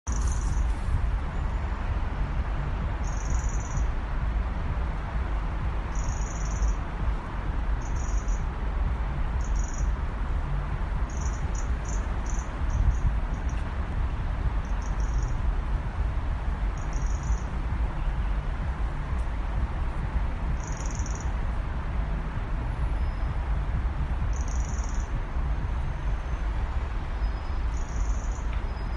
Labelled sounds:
Blue-fronted Redstart (Phoenicurus frontalis)
- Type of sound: song
- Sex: male
- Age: adult
- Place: Shanghai, Shanghai Shi, China
- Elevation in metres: 10
- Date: 2020-12-18 15:00